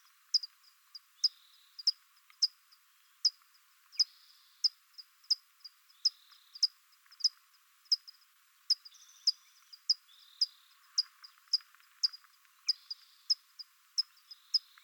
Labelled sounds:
California Towhee (Melozone crissalis)
- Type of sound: call